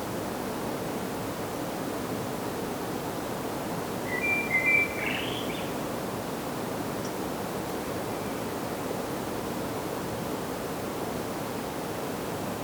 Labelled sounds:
Common Blackbird (Turdus merula)